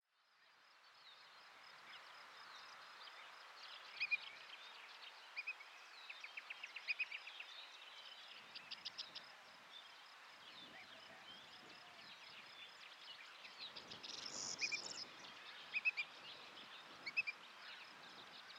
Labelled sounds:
Booted Eagle (Hieraaetus pennatus)
- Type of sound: flight call
- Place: Alvega (near Ortiga), Abrantes, Santarém, Portugal
- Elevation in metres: 40
- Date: 2021-04-01 11:30